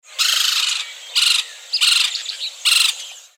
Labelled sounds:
Red-crowned Woodpecker (Melanerpes rubricapillus)
- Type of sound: call
- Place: Gamboa, Colon province, Panama
- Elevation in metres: 80